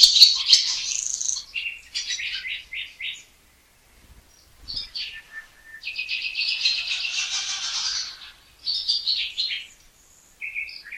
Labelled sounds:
Barn Swallow (Hirundo rustica)